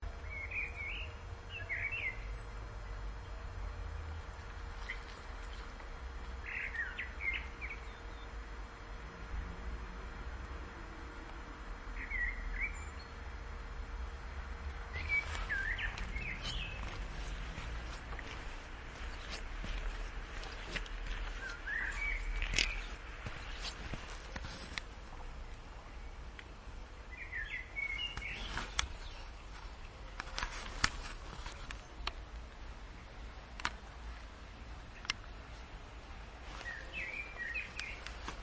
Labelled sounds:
Common Blackbird (Turdus merula)
- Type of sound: song
- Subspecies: merula
- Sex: male
- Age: adult
- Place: Gmina Kęty (near Kęty), Powiat oświęcimski, Małopolskie, Poland
- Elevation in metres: 280
- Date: 2022-04-01 13:40
- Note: snowy, cold day